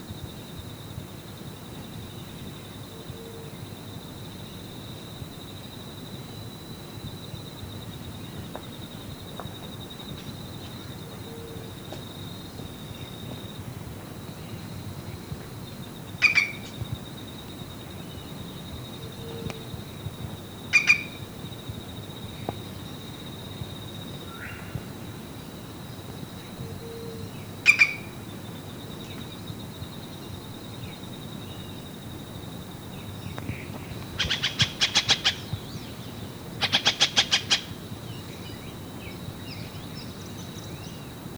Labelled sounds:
White-tailed Jay (Cyanocorax mystacalis)
- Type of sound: call